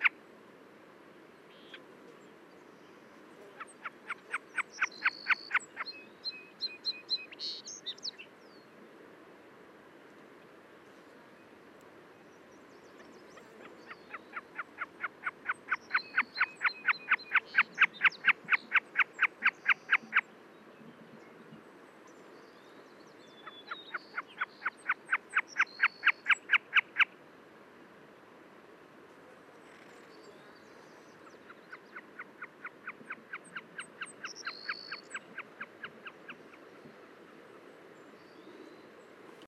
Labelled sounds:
Wilson's Snipe (Gallinago delicata)
- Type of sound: call